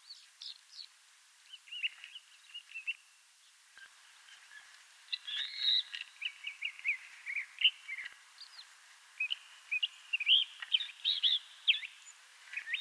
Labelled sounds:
LeConte's Thrasher (Toxostoma lecontei)
- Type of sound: imitation, song
- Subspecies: lecontei
- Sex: male
- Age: adult
- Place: El Doctor, Sonora, Mexico
- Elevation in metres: 5
- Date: 2021-05-21 06:49
- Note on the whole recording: briefly singing from inside a mesquite that was closer, then after 1:32 6 m up on top of a big mesquite clump, very conspicuous, exposed perch, dropping off when I moved; sounds like some mimicry, but hard to identify the subjects; windy; best after about 2:00